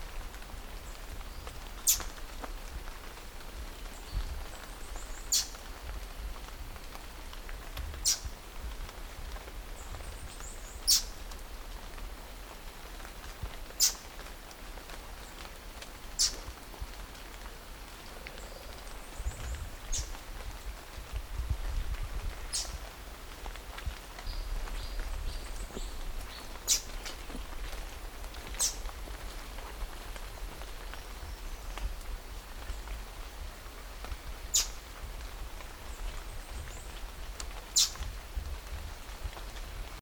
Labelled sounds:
Rufous Gnateater (Conopophaga lineata)
- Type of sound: Call